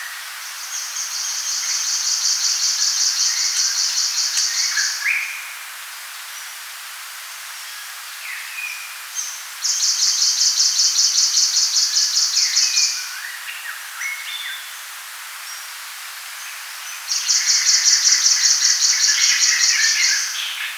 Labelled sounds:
Chapin's Apalis (Apalis chapini)
- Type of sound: song
- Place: Dibililo camp, Mafwemiro forest, Mpwapwa, Dodoma Region, Tanzania
- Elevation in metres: 1972
- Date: 2019-06-13 07:39